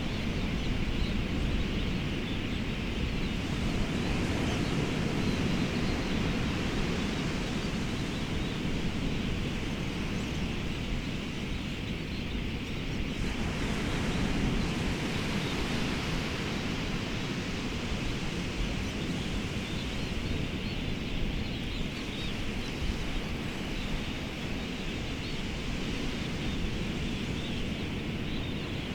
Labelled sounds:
Dunlin (Calidris alpina)
- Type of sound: call